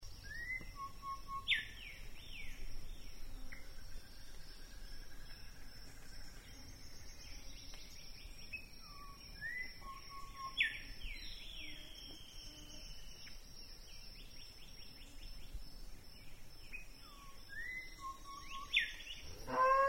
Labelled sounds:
Antioquia Wren (Thryophilus sernai)
- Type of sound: song
- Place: Corralito, San Jeronimo, Cauca Valley, Antioquia, Colombia
- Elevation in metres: 550
- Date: 2013-05-16 06:00
- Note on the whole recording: At 1:16 there is some variation of the song